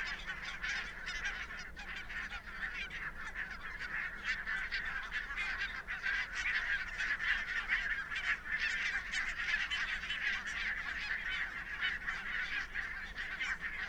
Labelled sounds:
Barnacle Goose (Branta leucopsis)